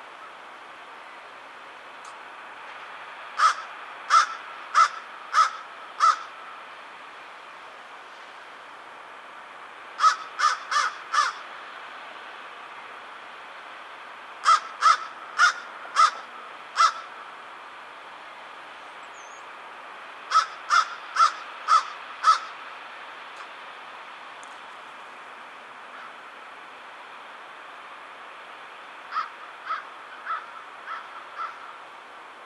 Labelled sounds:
American Crow (Corvus brachyrhynchos)
- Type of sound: call